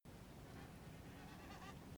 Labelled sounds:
Common Snipe (Gallinago gallinago)
- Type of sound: call, call made by tail feathers
- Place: Gmina Rydzyna (near Dąbcze), leszczyński, wielkopolskie, Poland
- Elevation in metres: 90
- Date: 2020-08-14 18:35